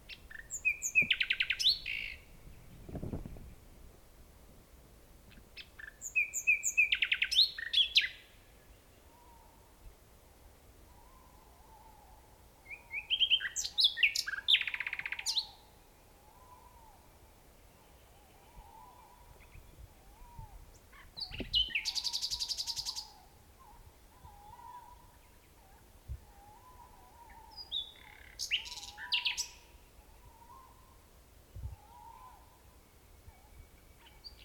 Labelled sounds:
Common Nightingale (Luscinia megarhynchos)
- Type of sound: song